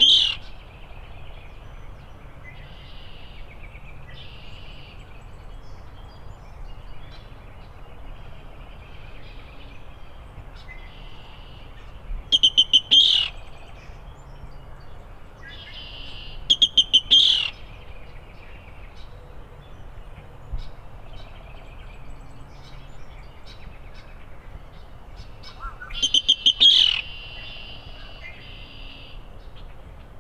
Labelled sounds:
Virginia Rail (Rallus limicola)
- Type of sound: call